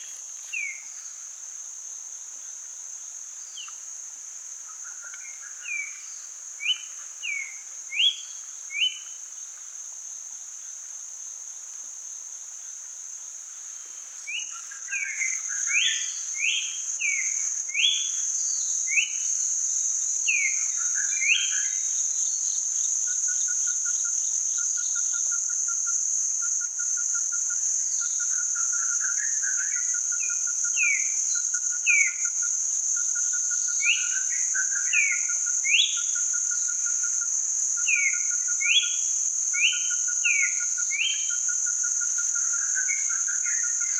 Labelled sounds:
Slender-billed Greenbul (Stelgidillas gracilirostris)